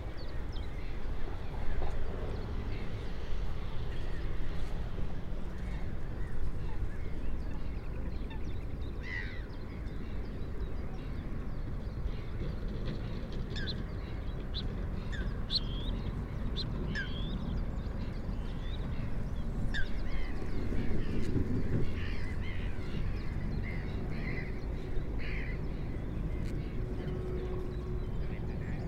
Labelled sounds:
Black-necked Grebe (Podiceps nigricollis)
- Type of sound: song